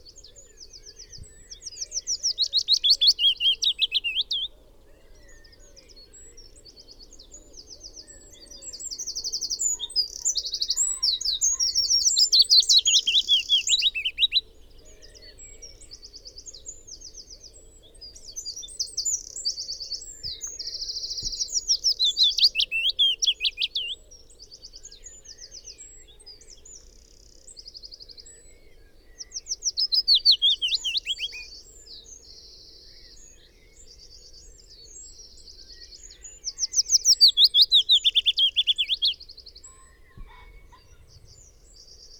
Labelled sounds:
Willow Warbler (Phylloscopus trochilus)
- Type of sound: song